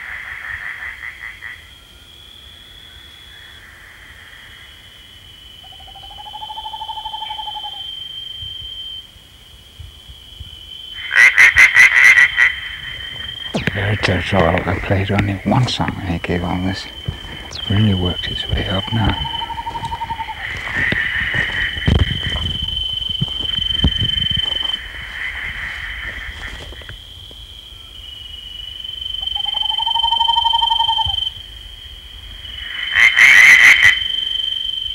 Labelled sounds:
'Santa Marta' Screech-Owl (Megascops sp)
- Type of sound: song